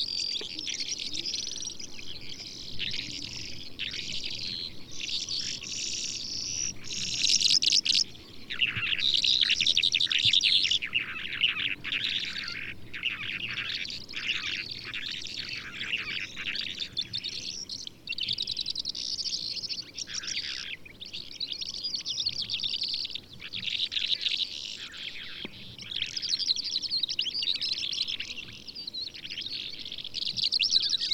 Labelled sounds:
Mediterranean Short-toed Lark (Alaudala rufescens)